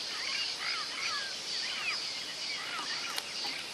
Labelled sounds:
Turquoise-fronted Amazon (Amazona aestiva)
- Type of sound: flight call, song
- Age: adult
- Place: Fazenda São Miguel, Itajá, Goiás, Brazil
- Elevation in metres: 550
- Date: 2023-10-19 5:50
- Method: in the hand